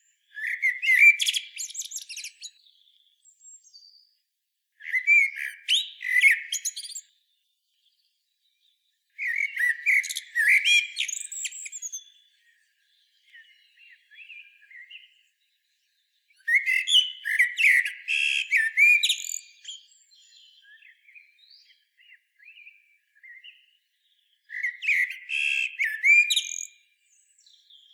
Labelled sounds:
Common Blackbird (Turdus merula)
- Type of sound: song